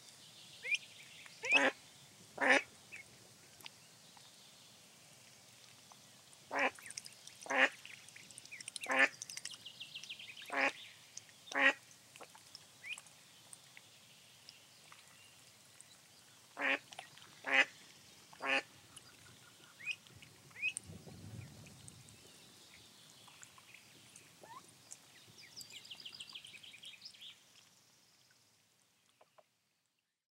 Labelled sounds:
Mallard (Anas platyrhynchos)